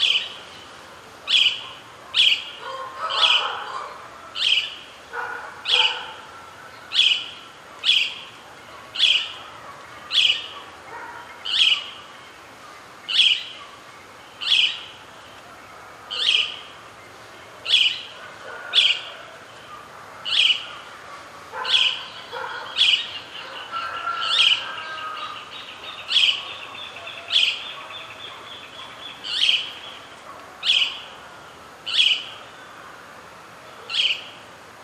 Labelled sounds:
Boat-billed Flycatcher (Megarynchus pitangua)